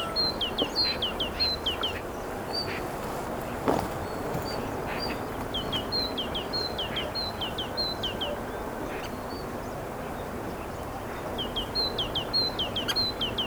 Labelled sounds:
Great Tit (Parus major)